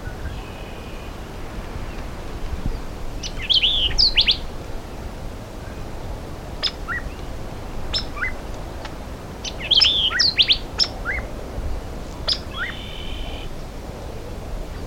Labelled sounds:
White-eyed Vireo (Vireo griseus)
- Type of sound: song